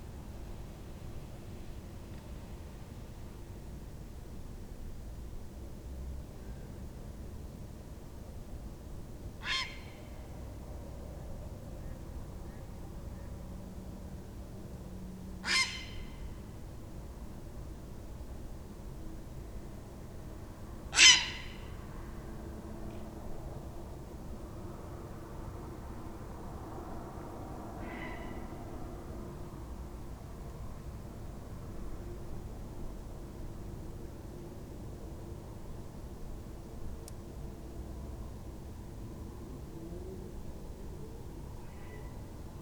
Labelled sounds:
Grey Heron (Ardea cinerea)